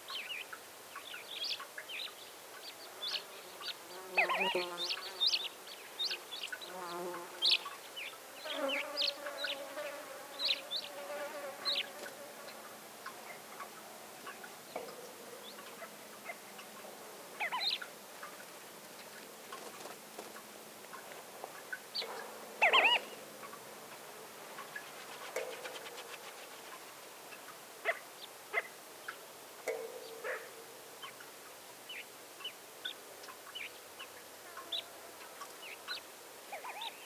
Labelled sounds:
Namaqua Sandgrouse (Pterocles namaqua)
- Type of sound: call